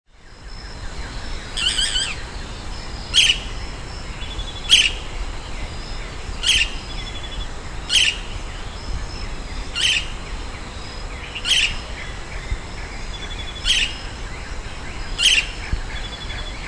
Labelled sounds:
Boat-billed Flycatcher (Megarynchus pitangua)
- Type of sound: dawn song
- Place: Amazonia Lodge, Alto Madre de Dios, Peru
- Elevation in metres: 550
- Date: 2010-10-04 05:20